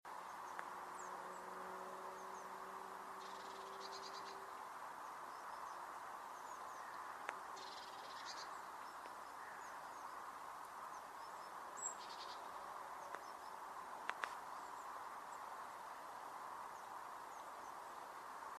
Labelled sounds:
Eurasian Blue Tit (Cyanistes caeruleus)
- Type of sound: alarm call
- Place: Neuenheimer Feld, Rhein-Neckar-Kreis (near Heidelberg), Karlsruhe, Baden-Württemberg, Germany
- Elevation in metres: 110
- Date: 2018-12-28 16:13